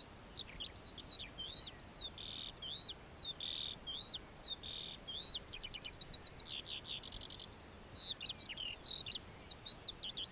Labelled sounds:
Eurasian Skylark (Alauda arvensis)